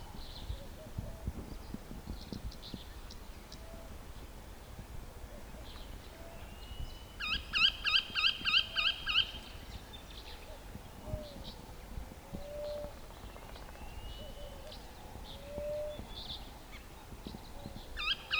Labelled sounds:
Red-throated Wryneck (Jynx ruficollis)
- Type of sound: call